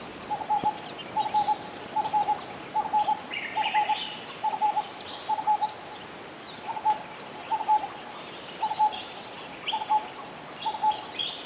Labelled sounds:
Vinaceous Dove (Streptopelia vinacea)
- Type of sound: song
- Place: Kataba1 (near Guirio), Bignona, Région de Ziguinchor, Senegal
- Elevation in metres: 10
- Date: 2023-12-11 09:30